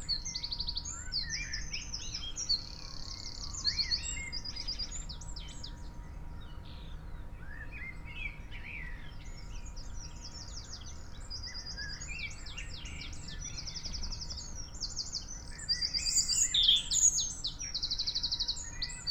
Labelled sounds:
Eurasian Wren (Troglodytes troglodytes)
- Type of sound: song